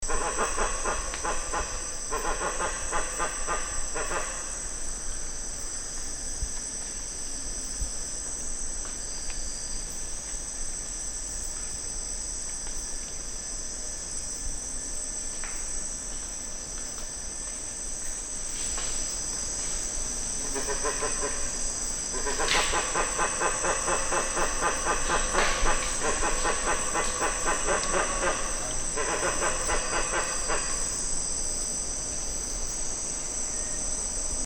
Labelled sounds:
Blyth's Hornbill (Rhyticeros plicatus)
- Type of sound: call
- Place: Nimbokrang, Papua, Indonesia
- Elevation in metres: 70
- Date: 2014-07-29 11:42